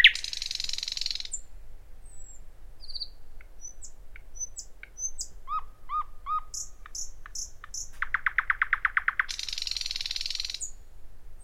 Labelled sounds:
Thrush Nightingale (Luscinia luscinia)
- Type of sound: song